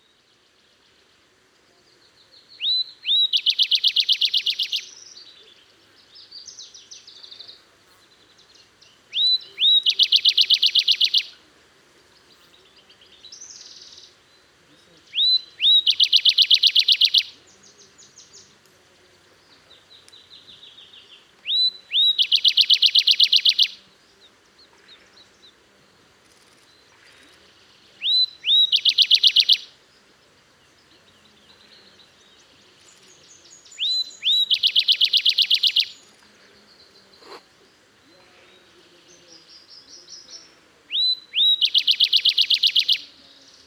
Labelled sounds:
Cinnamon Bracken Warbler (Bradypterus cinnamomeus)
- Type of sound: song
- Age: adult
- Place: Addis Ababa, Ethiopia
- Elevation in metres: 2300
- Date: 2023-05-04 09:30